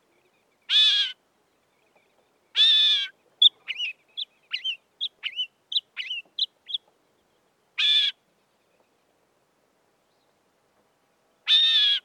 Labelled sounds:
Cape Longclaw (Macronyx capensis)